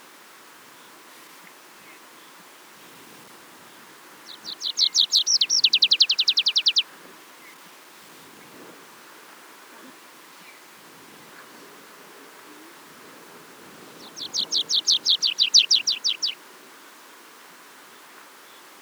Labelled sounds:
Tree Pipit (Anthus trivialis)
- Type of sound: song